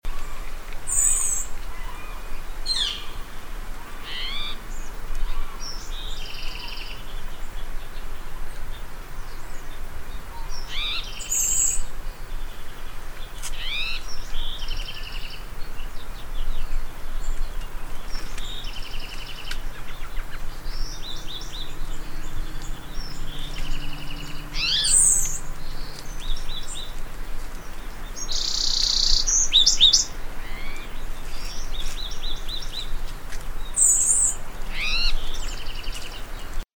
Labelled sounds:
Spotted Towhee (Pipilo maculatus)
- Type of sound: call
- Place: Swan Lake, Victoria, Vancouver Island, BC, Canada
- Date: 2012-09-09 07:57